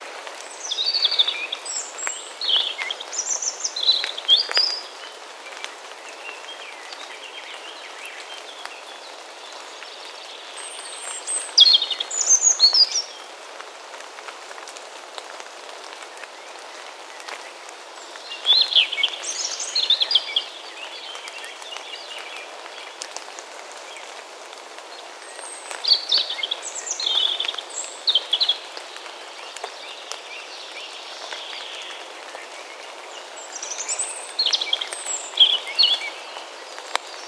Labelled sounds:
European Robin (Erithacus rubecula)
- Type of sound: song
- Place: Augsburg, Siebentischwald, south-west Schiessplatzheide, Germany
- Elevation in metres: 500
- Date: 2014-05-15 07:00